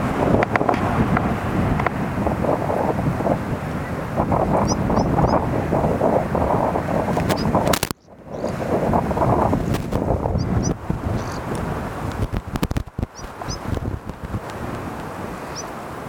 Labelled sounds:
European Stonechat (Saxicola rubicola)
- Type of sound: call, song
- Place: Ballycotton, County Cork, Ireland
- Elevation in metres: 0
- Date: 2018-03-13 13:00
- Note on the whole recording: Some calls followed by a number of strophes of (apparently) crystallised song from a male